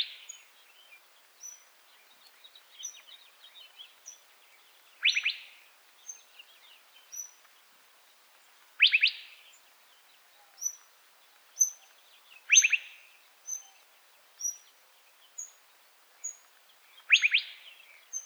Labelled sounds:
Curve-billed Thrasher (Toxostoma curvirostre)